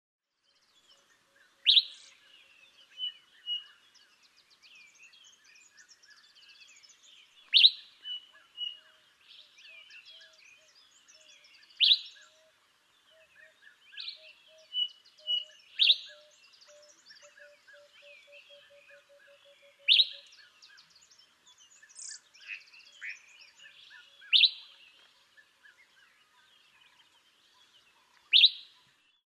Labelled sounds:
Sombre Greenbul (Andropadus importunus)
- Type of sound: call
- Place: Mkhuze Game Reserve, Kwazulu-Natal, South Africa
- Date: 2014-11-04 07:00